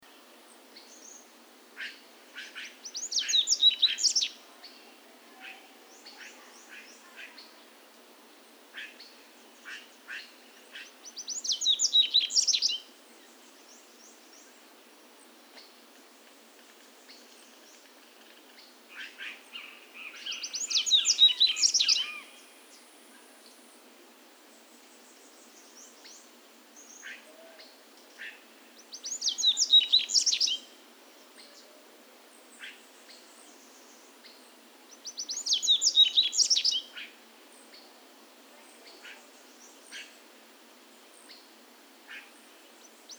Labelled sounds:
Double-collared Seedeater (Sporophila caerulescens)
- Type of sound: song
- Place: Reserva Ecológica dos Petroleiros, Tinguá, Nova Iguaçu, RJ, Brazil
- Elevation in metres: 100
- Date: 2016-12-03 15:30
- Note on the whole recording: Spontaneous song. RPPN Sindipetro, Tingua